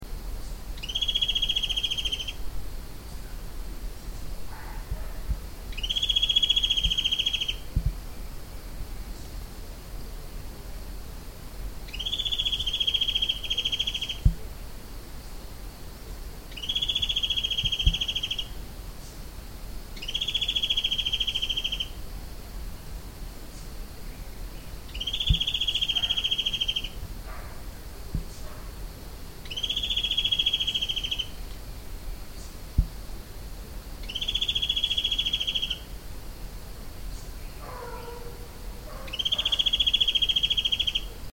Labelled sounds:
Trilling Gnatwren (Ramphocaenus melanurus)
- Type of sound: song
- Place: Vila Itoupava, Blumenau, Santa Catarina, Brazil
- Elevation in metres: 250
- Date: 2009-06-21 9:30